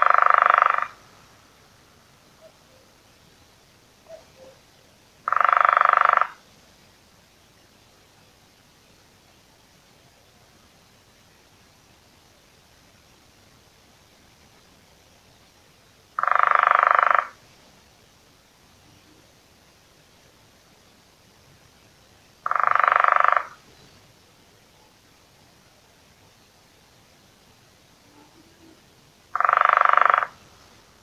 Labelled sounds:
Lesser Spotted Woodpecker (Dryobates minor)
- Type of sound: drumming